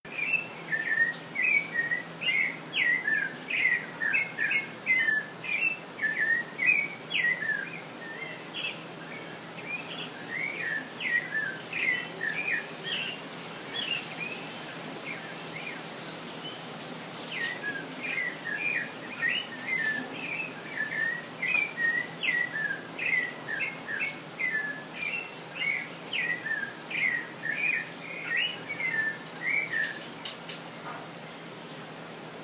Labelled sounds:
Clay-colored Thrush (Turdus grayi)
- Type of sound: song
- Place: San Ignacio, Cayo, Belize
- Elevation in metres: 700
- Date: 2014-06-15 10:30
- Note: I would like to know re the species of this bird as it doesn't seem to repeat its song. There may be a second bird calling back in the middle this recording. It would be the quieter call